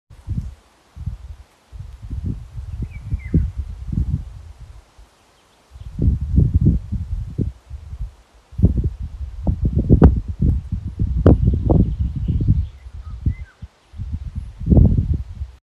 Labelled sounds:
Eurasian Golden Oriole (Oriolus oriolus)
- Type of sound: song
- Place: Brittgården, Uppsala, Uppsala County, Sweden
- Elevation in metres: 60
- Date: 2022-06-11 13:30